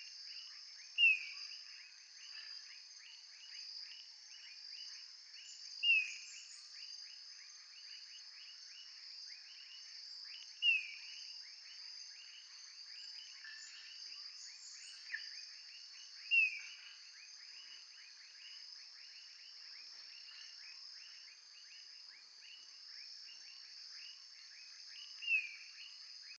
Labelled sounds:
Chopi Blackbird (Gnorimopsar chopi)